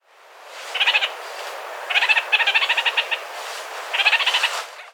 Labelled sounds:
Red-crowned Parakeet (Cyanoramphus novaezelandiae)
- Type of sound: call
- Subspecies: novaezelandiae
- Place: Enderby Island, New Zealand
- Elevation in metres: 10
- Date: 2017-11-16 14:30